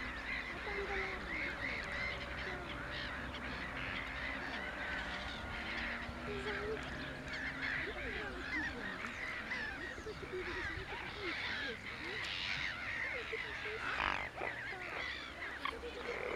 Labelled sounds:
Mute Swan (Cygnus olor)
- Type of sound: call